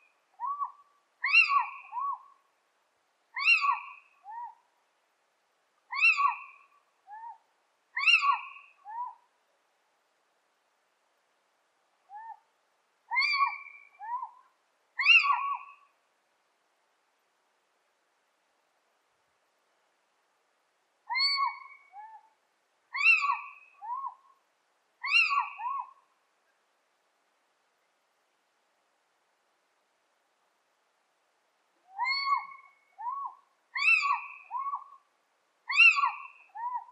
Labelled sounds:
Little Owl (Athene noctua)
- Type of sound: flight call